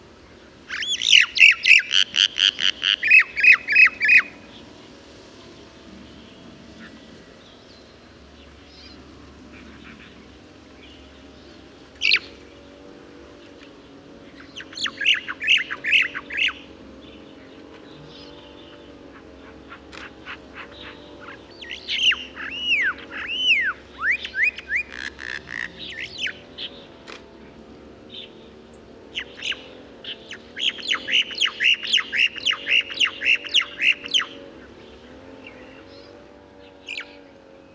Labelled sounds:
Crested Myna (Acridotheres cristatellus)
- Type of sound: call
- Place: Dongyin Vegetable garden, Taiwan
- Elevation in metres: 20
- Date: 2021-04-16 11:00